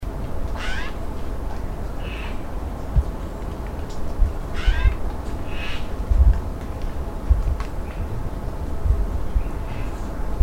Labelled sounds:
Black-collared Jay (Cyanolyca armillata)
- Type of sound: song
- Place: Municipio El Calvario (Meta), Colombia
- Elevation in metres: 2100
- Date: 2012-03-03 08:09